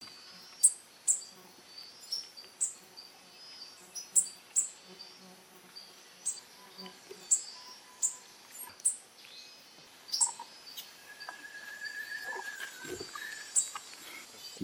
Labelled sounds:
Purple Honeycreeper (Cyanerpes caeruleus)
- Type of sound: call
- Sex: male
- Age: adult
- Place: Sinop, Mato Grosso, Rio azul, Brazil
- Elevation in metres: 320
- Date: 2022-09-22 16:34
- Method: in the hand